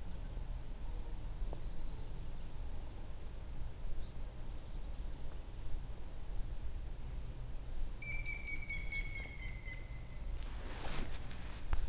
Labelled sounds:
Grey-headed Woodpecker (Picus canus)
- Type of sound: song